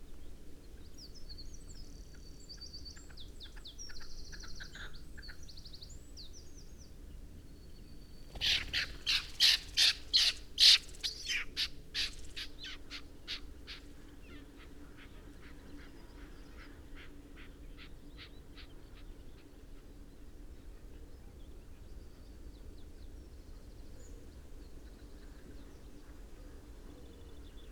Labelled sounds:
Red-legged Partridge (Alectoris rufa)
- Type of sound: call, flight call
- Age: adult
- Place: Ryedale District, (near Helperthorpe), North Yorkshire, England, United Kingdom
- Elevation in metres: 90
- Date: 2020-07-19 06:47
- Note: Red-legged partridge call ... dpa 4060s in parabolic to MixPre3 ... not edited ... background noise ... bird takes flight